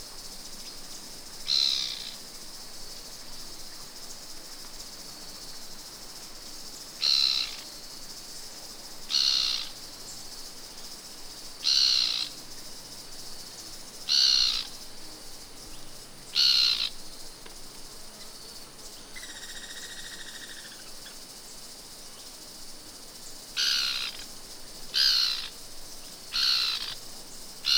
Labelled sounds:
Dusky Antbird (Cercomacroides tyrannina)
- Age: adult
- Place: Vereda Alto Brasil; Florencia, Caquetá, Colombia
- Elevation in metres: 500
- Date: 2023-08-21 11:30